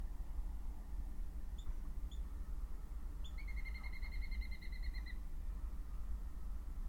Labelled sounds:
Little Grebe (Tachybaptus ruficollis)
- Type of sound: nocturnal flight call
- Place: Great Britain, North Yorkshire, England, United Kingdom
- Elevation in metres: 30
- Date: 2021-07-15 02:30